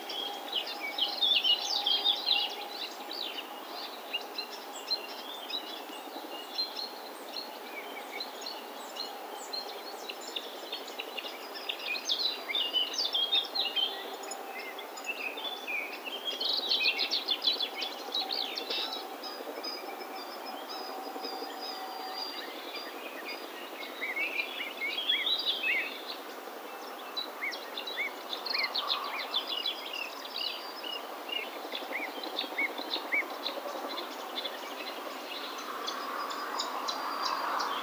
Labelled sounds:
Marsh Warbler (Acrocephalus palustris)